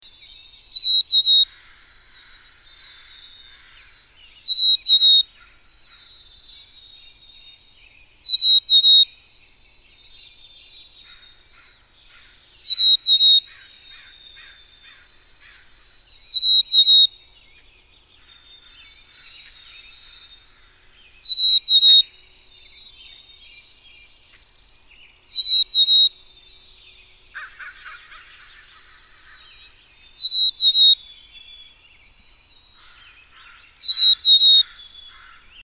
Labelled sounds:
Black-capped Chickadee (Poecile atricapillus)
- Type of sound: song
- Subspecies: occidentalis
- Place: Brier, Snohomish Co., Washington, United States
- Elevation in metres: 100
- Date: 2011-04-23 06:00